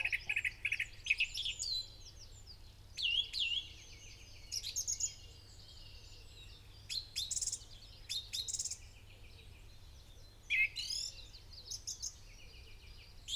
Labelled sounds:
Song Thrush (Turdus philomelos)
- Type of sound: song